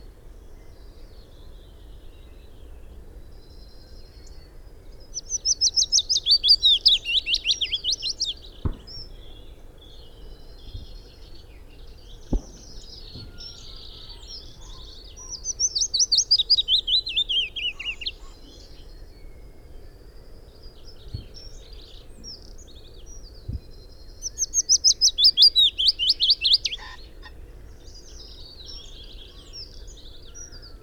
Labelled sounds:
Willow Warbler (Phylloscopus trochilus)
- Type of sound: song